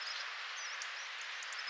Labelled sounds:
Yellow-browed Warbler (Phylloscopus inornatus)
- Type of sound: call
- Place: Île-de-Sein, Finistère, Bretagne, France
- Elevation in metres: 0
- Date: 2022-10-12 08:30